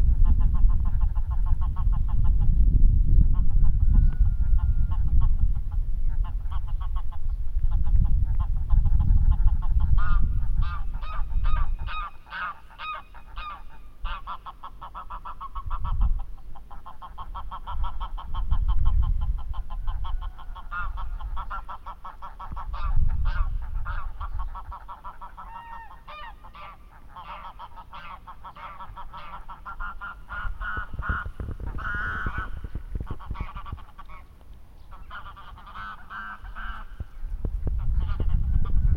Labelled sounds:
Greylag Goose (Anser anser)